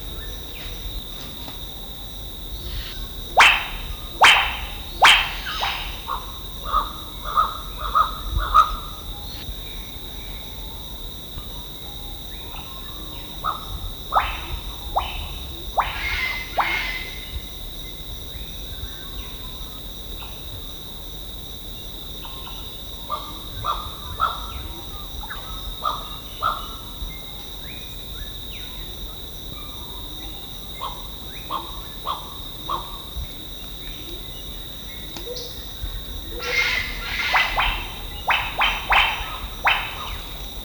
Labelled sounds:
Goldie's Bird-of-paradise (Paradisaea decora)
- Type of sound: song